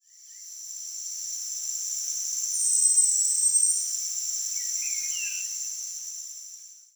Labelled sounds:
Bicol Ground Warbler (Robsonius sorsogonensis)
- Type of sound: song
- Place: Luzon (near Santa Maria), Laguna, Calabarzon, Philippines
- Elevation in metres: 650
- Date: 2019-06-16 13:00